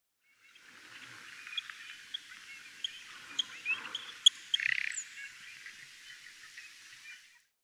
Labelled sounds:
Andean Negrito (Lessonia oreas)
- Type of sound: call
- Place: Lake north of Abra Pampa, Jujuy, Argentina
- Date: 2013-10-17 16:00